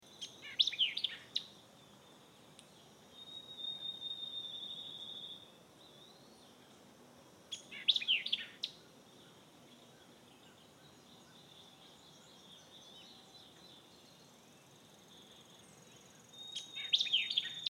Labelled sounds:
White-eyed Vireo (Vireo griseus)
- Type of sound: song
- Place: Center (near Fairfield), Jefferson County, Iowa, United States
- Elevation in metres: 220
- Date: 2015-07-21 07:38
- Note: I cropped this 18-second excerpt out of a 1-minute recording because I want to share it with some non-scientists who probably would not want to hear the whole thing. I did not edit it other than that. Habitat: Edge of mixed deciduous woods including wild cherry trees. Bird singing mostly high in trees, sometimes lower. Behavior: Bird was singing vigorously for minutes at a time, with periods of quiet interspersed. Made the woods sound like springtime